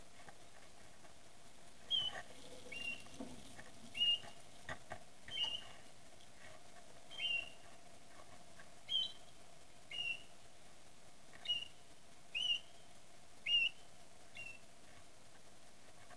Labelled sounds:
European Golden Plover (Pluvialis apricaria)
- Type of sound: call, flight call
- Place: Inishbofin, Galway, Ireland
- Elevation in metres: 10
- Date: 2023-10-11 22:00